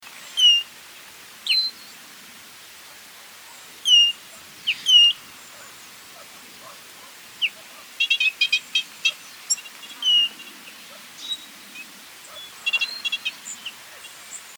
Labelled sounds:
Corsican Finch (Carduelis corsicana)
- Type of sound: call
- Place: above Desolu, Sardegna, Italy
- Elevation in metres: 1200
- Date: 2018-08-04